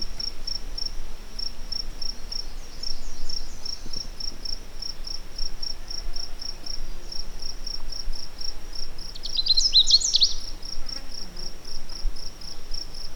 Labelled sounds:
Canada Warbler (Cardellina canadensis)
- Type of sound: song